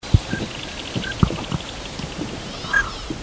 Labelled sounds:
Yellow-billed Pintail (Anas georgica)
- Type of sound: flight call, flight call male
- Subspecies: spinicauda
- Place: Las Mellizas Wetland, Los Angeles, Chile
- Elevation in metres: 300
- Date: 2010-02-26 11:15